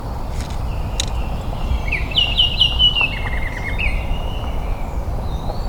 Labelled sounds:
Baltimore Oriole (Icterus galbula)
- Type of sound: Song
- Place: United States Michigan, St. Clair County, United States
- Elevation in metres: 250
- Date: 2008-06-24